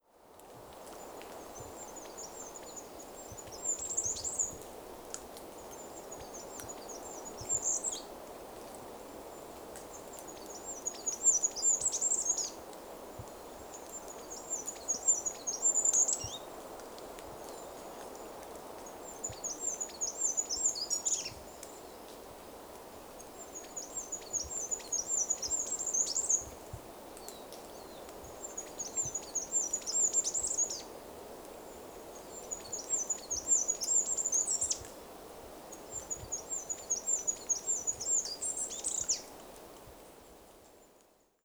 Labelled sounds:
Goldcrest (Regulus regulus)
- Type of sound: song
- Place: Sobrarbe (near Javierre), Huesca, Aragón, Spain
- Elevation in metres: 1500
- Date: 2024-02-02 15:00